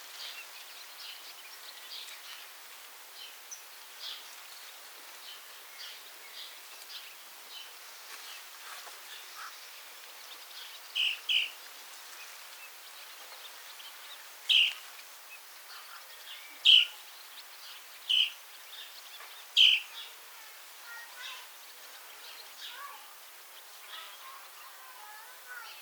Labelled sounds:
House Sparrow (Passer domesticus)
- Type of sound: call